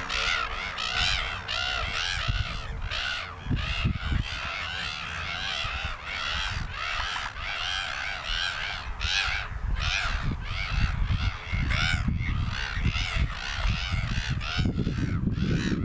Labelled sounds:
Grey-headed Gull (Chroicocephalus cirrocephalus)
- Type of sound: call